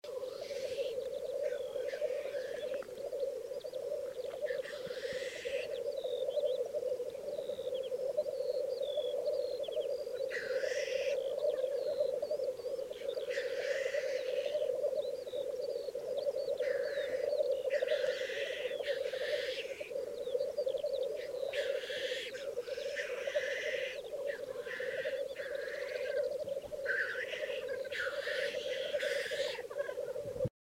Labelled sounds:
Black Grouse (Lyrurus tetrix)
- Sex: male
- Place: World's End, Denbighshire, United Kingdom
- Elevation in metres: 420
- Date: 2018-04-21 04:00
- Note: Unmodified recording of lekking male Black Grouse (Tetrao tetrix) on moorland in North Wales